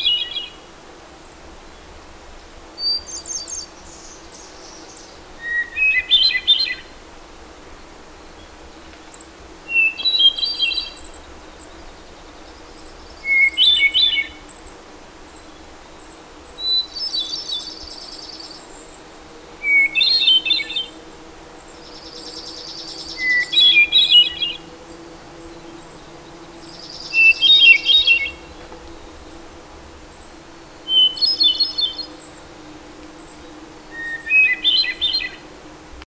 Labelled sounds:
Hermit Thrush (Catharus guttatus)
- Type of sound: song